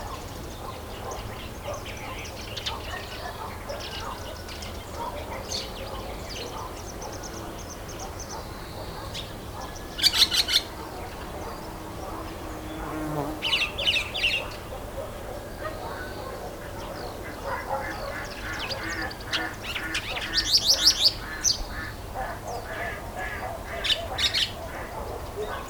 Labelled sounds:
Daurian Starling (Agropsar sturninus)